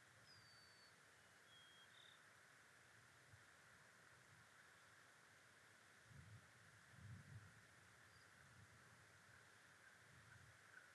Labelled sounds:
Surfbird (Calidris virgata)
- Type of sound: call